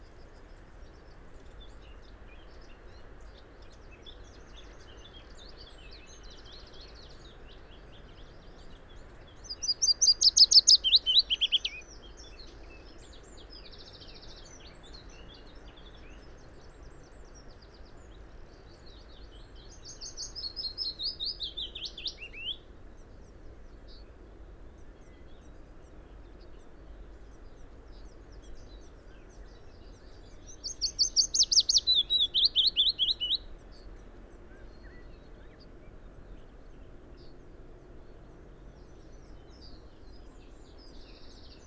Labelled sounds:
Willow Warbler (Phylloscopus trochilus)
- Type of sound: song